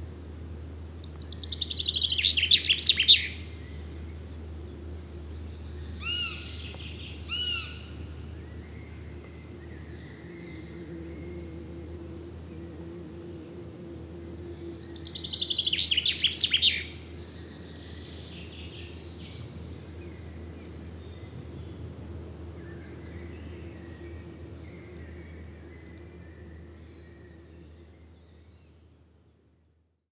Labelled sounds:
Common Chaffinch (Fringilla coelebs)
- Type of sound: song